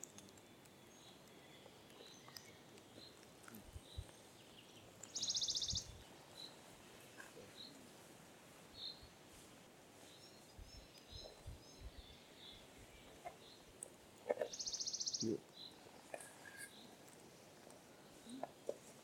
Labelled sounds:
Western Bonelli's Warbler (Phylloscopus bonelli)
- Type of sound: song
- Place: Ottenby, Öland, Sweden
- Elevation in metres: 10
- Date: 2021-05-27 12:30